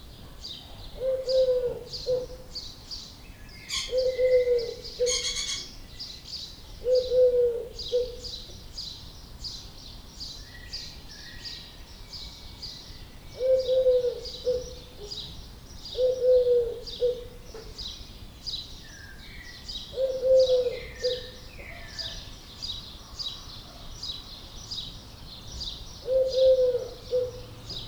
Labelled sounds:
Eurasian Collared Dove (Streptopelia decaocto)